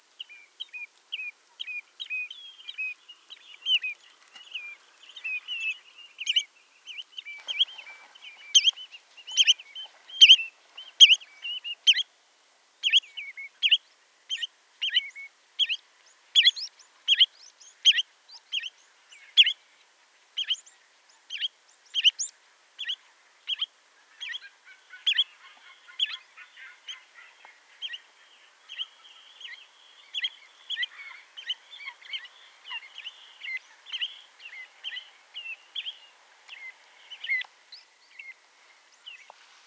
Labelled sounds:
Spotted Redshank (Tringa erythropus)
- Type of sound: flight call
- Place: Saint-Quentin-en-Tourmont, Somme, Picardy, France
- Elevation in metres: 10
- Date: 2019-01-01 09:00